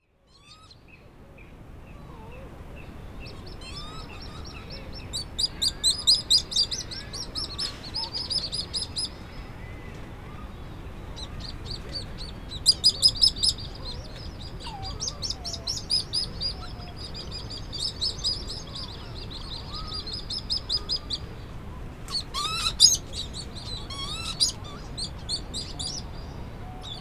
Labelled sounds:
Black-winged Petrel (Pterodroma nigripennis)
- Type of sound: flight call
- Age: adult
- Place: Rangatira, Chatham Islands, New Zealand
- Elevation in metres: 110
- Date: 2021-02-14 21:45
- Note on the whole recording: Presumably non-breeding birds coming in at dusk, lots of aerial chasing